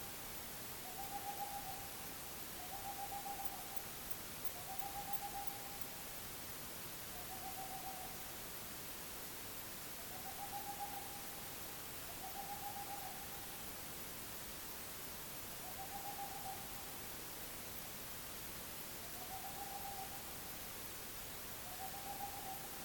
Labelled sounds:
Boreal Owl (Aegolius funereus)